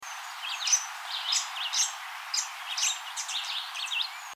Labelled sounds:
Buffy Hummingbird (Leucippus fallax)
- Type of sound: song
- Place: Reserva Montecano, Falcon, Venezuela
- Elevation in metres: 20
- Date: 2006-12-18 09:30